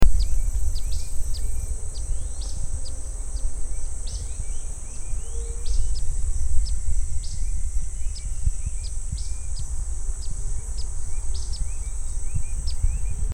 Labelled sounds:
White-thighed Swallow (Atticora tibialis)
- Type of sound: call, calls of a flying bird
- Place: El canon del Rio Claro, Antioquia, Colombia
- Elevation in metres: 600
- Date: 2008-02-05 14:20